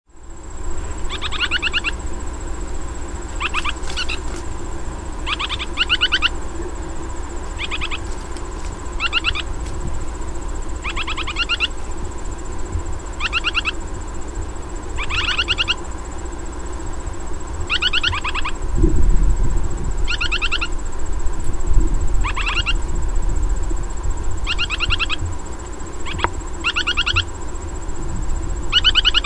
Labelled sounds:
Cinereous-breasted Spinetail (Synallaxis hypospodia)
- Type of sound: Call
- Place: Pampa Juliaca, Pampas del Heath, Madre de Dios, Peru
- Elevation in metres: 200
- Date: 2011-06-04 8:45
- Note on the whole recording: After playback (2 birds?). Low in small patch of shrubs in grassland